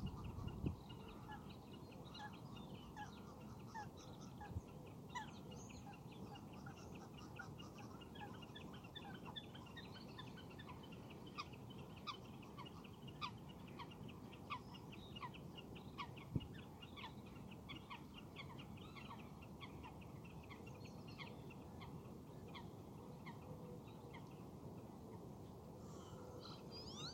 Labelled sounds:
Common Snipe (Gallinago gallinago)
- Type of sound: call